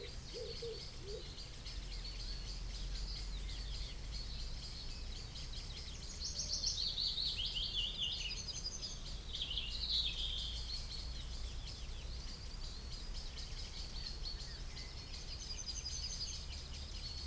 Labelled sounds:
Willow Warbler (Phylloscopus trochilus)